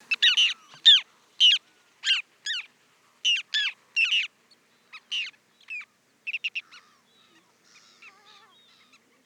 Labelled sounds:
Ruddy Turnstone (Arenaria interpres)
- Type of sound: flight call
- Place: Durgun, Khovd, Mongolia
- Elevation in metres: 1200
- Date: 2022-09-03 09:00